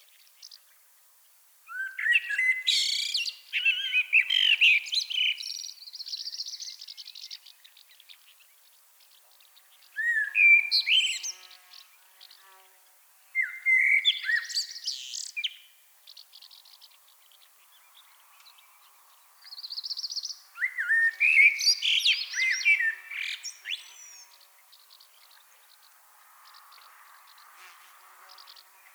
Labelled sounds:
Common Blackbird (Turdus merula)
- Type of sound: song